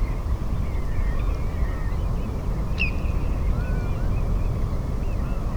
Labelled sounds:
Common Greenshank (Tringa nebularia)
- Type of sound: call
- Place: Tacumshin Lake (East End), County Wexford, Ireland
- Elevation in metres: 0
- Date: 2023-01-28 16:30
- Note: Single call